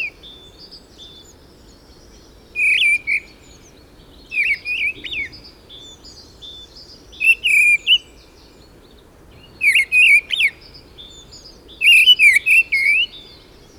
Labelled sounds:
Mistle Thrush (Turdus viscivorus)
- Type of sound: song